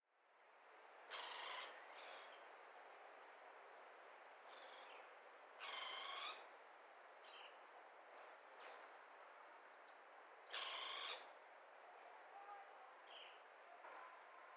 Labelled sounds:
Boat-billed Flycatcher (Megarynchus pitangua)
- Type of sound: call
- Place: Santa Ana, Provincia de San José (United World College Costa Rica), Costa Rica
- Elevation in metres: 900
- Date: 2016-09-12 11:30
- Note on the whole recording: One individual calling nearby at about 7m and another bird can be heard calling in the background. The bird at 7m was feeding on the ripe fruits of a small chilli pepper plant (Capsicum). Recording edited with Audacity 2.1.2, unedited .wav file available upon request